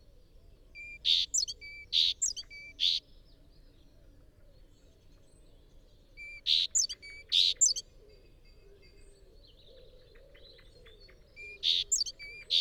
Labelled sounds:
Great Tit (Parus major)
- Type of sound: call